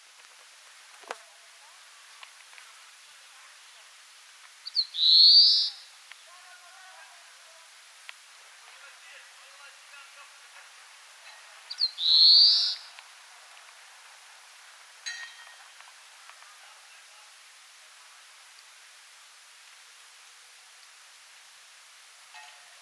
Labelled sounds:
European Greenfinch (Chloris chloris)
- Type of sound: call
- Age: adult
- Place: Uum Sayhoun, Wadi Musa, Ma'an Governorate, Jordan
- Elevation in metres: 900
- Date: 2022-04-24 11:30
- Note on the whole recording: Single individual perched on rocks in the 1st wadi on left after walking from the visitor center